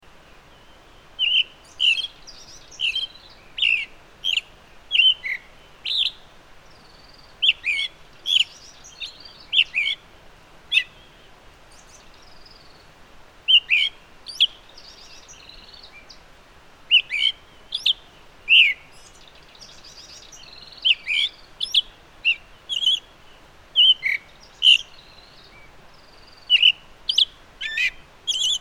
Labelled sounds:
Austral Thrush (Turdus falcklandii)
- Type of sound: song
- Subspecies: magellanicus
- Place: PN Tierra del Fuego, Tierra del Fuego, Argentina
- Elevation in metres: 50
- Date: 2011-11-02 07:30